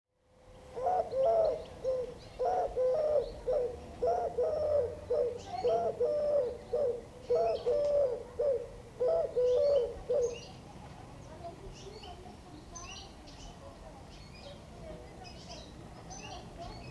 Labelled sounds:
Eurasian Collared Dove (Streptopelia decaocto)
- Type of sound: song
- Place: Cordes-sur-Ciel, Tarn, Occitanie, France
- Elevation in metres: 260
- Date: 2023-01-14 15:45
- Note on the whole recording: High-pass filtered. sd702 + vxlr + pro mini parabolic + pip mic (em172)